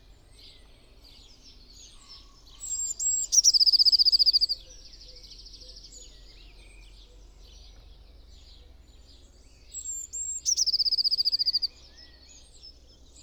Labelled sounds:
Eurasian Blue Tit (Cyanistes caeruleus)
- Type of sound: call, song
- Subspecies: obscurus
- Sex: male
- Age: adult
- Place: Ryedale District (near Helperthorpe), North Yorkshire, England, United Kingdom
- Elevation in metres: 80
- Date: 2020-04-17 05:37
- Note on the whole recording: Blue tit song ... call ... dpa 4060s in parabolic to Mix Pre3 ... not filtered ... background noise ... call change 1:06 ... 6:45 ... 7:01